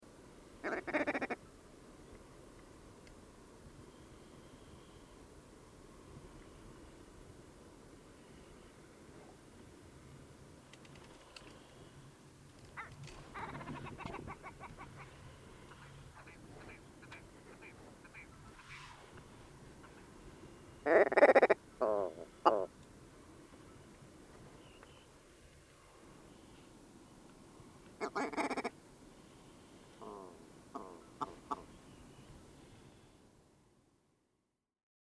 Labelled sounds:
Willow Ptarmigan (Lagopus lagopus)
- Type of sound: call, song
- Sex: male
- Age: adult
- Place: Folldal kommune, Innlandet, Norway
- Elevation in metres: 1000
- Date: 2021-06-28 00:18